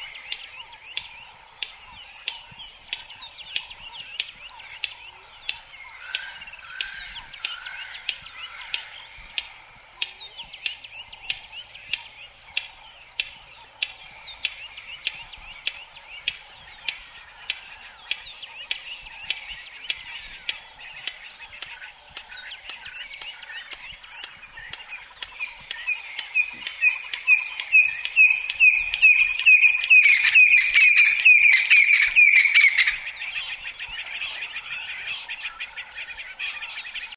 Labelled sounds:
Red-crested Korhaan (Lophotis ruficrista)
- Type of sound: call
- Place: Kruger NP, South Africa
- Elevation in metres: 250
- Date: 2009-12-24 5:33